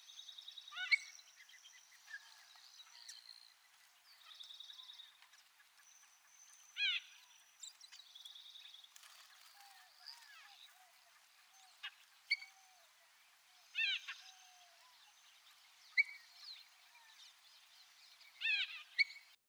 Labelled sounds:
Scott's Oriole (Icterus parisorum)